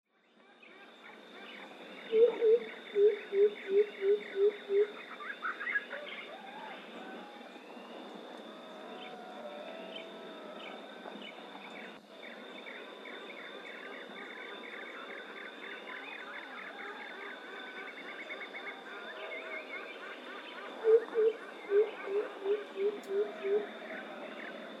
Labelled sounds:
Blue-headed Coucal (Centropus monachus)
- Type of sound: song
- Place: Bigodi Swamp, southeast of Kibale NP, Bunyoro, Uganda
- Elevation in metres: 1200
- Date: 2015-03-06 06:01
- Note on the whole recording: Habitat: swamp, secondary evergreen forest, garden, field